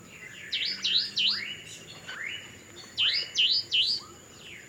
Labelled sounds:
Mangrove Vireo (Vireo pallens)
- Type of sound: call
- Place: Sendero de Xocen, Mexico
- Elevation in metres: 30
- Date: 2016-08-12 16:00